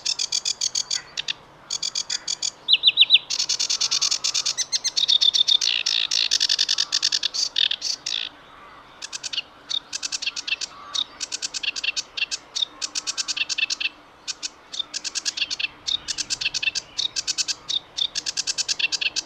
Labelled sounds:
Sedge Warbler (Acrocephalus schoenobaenus)